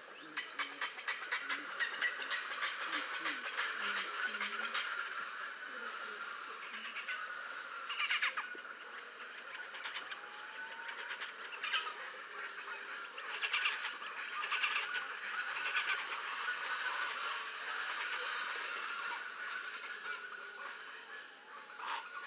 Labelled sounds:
Rufous-bellied Chachalaca (Ortalis wagleri)